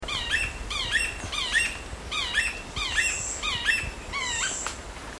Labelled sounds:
Stripe-cheeked Woodpecker (Piculus callopterus)
- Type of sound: call
- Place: Las Minas (Caribbean), Cocle Province, Panama
- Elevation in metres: 800
- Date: 2008-10-17 08:30